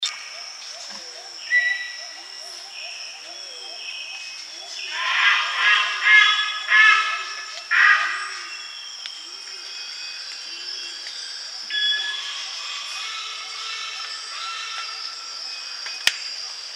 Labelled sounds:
Black-billed Brushturkey (Talegalla fuscirostris)
- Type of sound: call
- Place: Varirata National Park, Central Province, Papua New Guinea
- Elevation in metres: 850
- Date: 2007-06-20 09:15